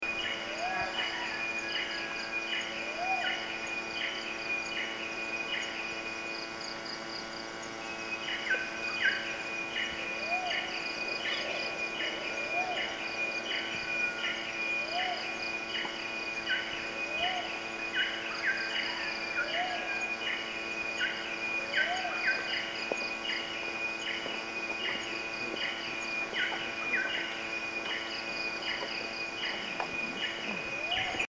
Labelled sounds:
Philippine Cuckoo-Dove (Macropygia tenuirostris)
- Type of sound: song
- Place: Palawan, forest near Sabang, Philippines
- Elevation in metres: 150
- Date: 2010-04-22